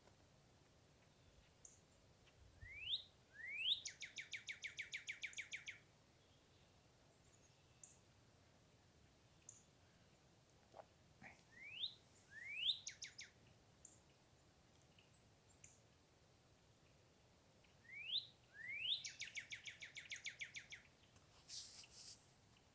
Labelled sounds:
Northern Cardinal (Cardinalis cardinalis)
- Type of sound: song